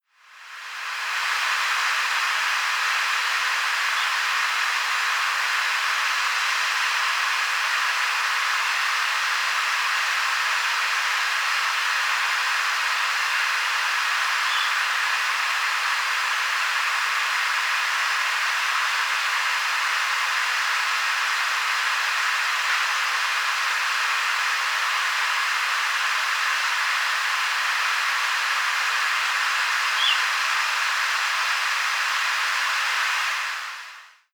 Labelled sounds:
Little Ringed Plover (Charadrius dubius)
- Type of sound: flight call, nocturnal flight call
- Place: Castelnau-le-Lez, Hérault, Occitanie, France
- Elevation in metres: 40
- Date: 2020-04-13 04:08